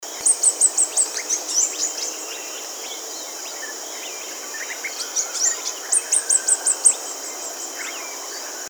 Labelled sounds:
Orange-bellied Flowerpecker (Dicaeum trigonostigma)
- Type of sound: song
- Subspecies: dayakanum
- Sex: male
- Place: Semenggoh forest reserve, Sarawak, Malaysia
- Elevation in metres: 40
- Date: 2014-02-15 07:41